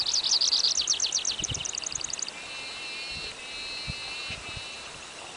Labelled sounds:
Ochre-breasted Pipit (Anthus nattereri)
- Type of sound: flight call, song
- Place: Cambará do Sul, Rio Grande do Sul, Brazil
- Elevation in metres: 950
- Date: 2011-11-29 05:37